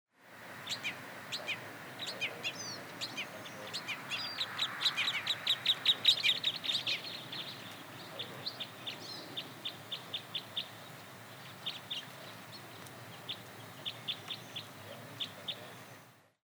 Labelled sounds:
Red Crossbill (Loxia curvirostra)
- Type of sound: flight call, begging and flight calls
- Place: Ulleråker, Uppsala, Sweden
- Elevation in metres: 50
- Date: 2011-07-27 10:30